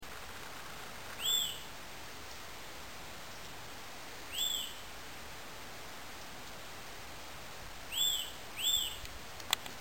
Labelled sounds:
Eurasian Nuthatch (Sitta europaea)
- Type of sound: call
- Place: Petnica, Valjevo, Serbia
- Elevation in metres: 190
- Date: 2018-03-10 14:14
- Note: Habitat: broadleaf forest (Carpinus, Quercus, Tilia), in arable land area. Bird somewhere in tree canopy. Recording was not altered in any way